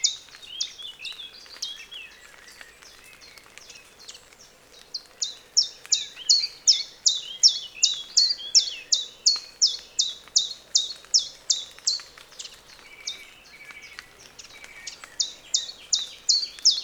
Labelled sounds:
Common Chiffchaff (Phylloscopus collybita)